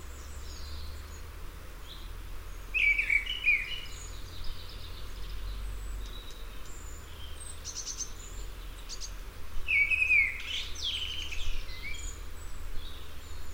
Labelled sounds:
Mistle Thrush (Turdus viscivorus)
- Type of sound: song